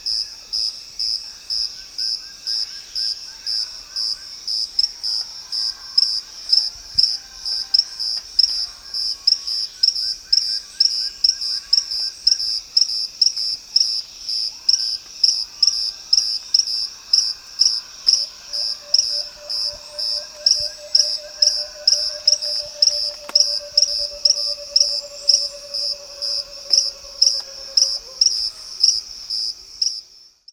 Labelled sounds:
Striated Antthrush (Chamaeza nobilis)
- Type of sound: song